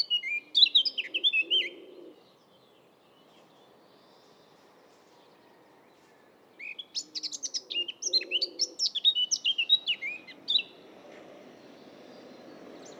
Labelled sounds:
Eurasian Blackcap (Sylvia atricapilla)
- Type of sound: song